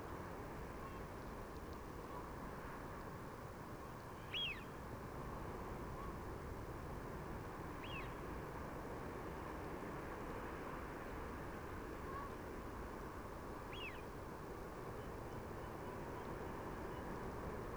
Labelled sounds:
Eurasian Wigeon (Mareca penelope)
- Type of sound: call
- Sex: male
- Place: Tacumshin Lake (East End), County Wexford, Ireland
- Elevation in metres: 0
- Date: 2024-02-24 20:00